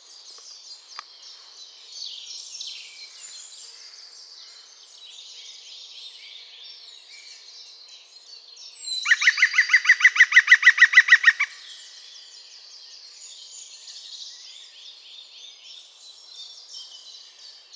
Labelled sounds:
European Green Woodpecker (Picus viridis)
- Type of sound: song